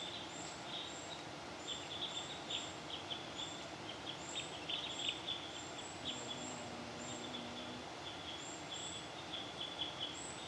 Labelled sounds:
Parrot Crossbill (Loxia pytyopsittacus)
- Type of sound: flight call